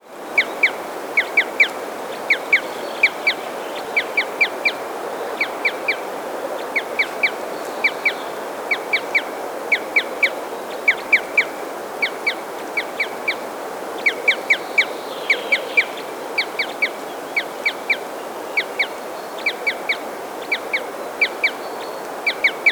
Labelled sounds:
Red Crossbill (Loxia curvirostra)
- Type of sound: call, flight call
- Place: Säippäsuo, Utajärvi, Pohjois-Pohjanmaa, Finland
- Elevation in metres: 130
- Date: 2022-05-25 07:35
- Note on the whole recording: N4 excitement calls in the foreground, flight calls in the background